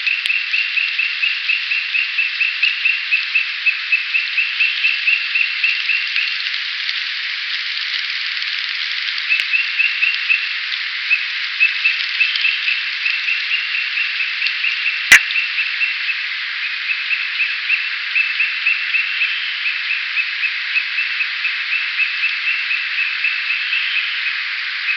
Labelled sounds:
Eurasian Nuthatch (Sitta europaea)
- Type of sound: call